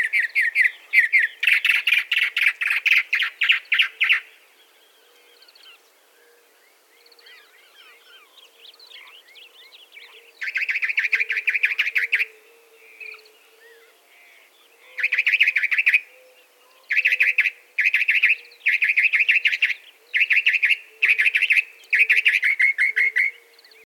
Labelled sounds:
Northern Mockingbird (Mimus polyglottos)
- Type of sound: song